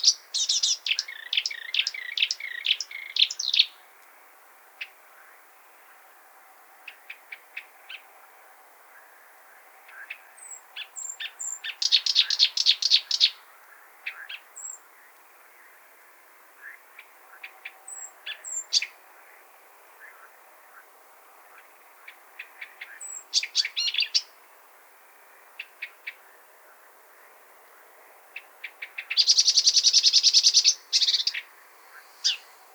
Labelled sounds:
Marsh Warbler (Acrocephalus palustris)